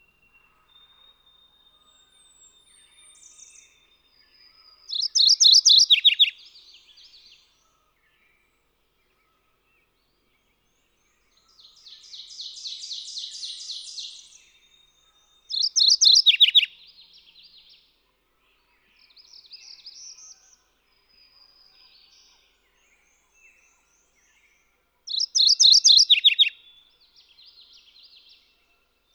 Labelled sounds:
Mourning Warbler (Geothlypis philadelphia)
- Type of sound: song